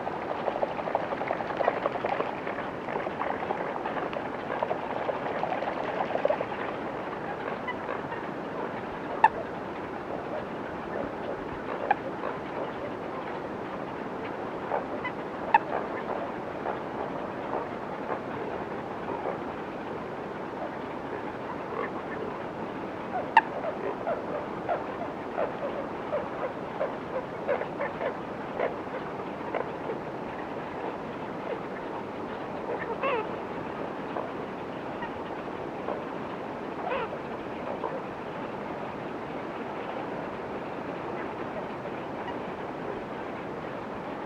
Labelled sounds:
American Coot (Fulica americana)
- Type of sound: call